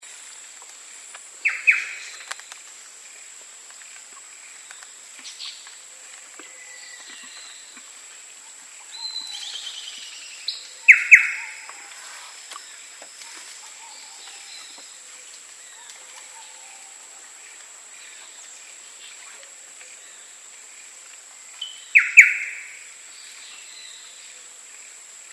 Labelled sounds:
Buff-breasted Wren (Cantorchilus leucotis)
- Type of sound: call
- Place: Ihlas Anavilhanas, Rio Negro, State of Amazonas, Brazil
- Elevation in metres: 20
- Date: 2015-09-12 09:30
- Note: Natural vocalizations from an unseen bird in dense vegetation at edge of small island beside blackwater channel amid flooded forested islands